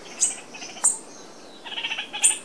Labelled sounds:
Red-crowned Parakeet (Cyanoramphus novaezelandiae)
- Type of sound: call
- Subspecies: novaezelandiae
- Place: Tiritiri Matangi Island, New Zealand
- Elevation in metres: 60
- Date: 2018-11-28 11:00